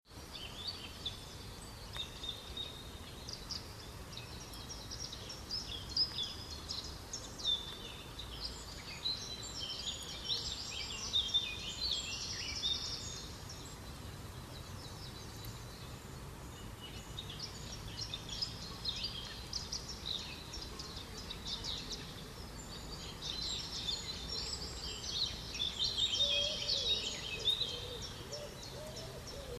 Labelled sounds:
Eurasian Blackcap (Sylvia atricapilla)
- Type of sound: song
- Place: Genneper Parken, Eindhoven, Noord-Brabant, Netherlands
- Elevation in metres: 20
- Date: 2019-04-21 09:37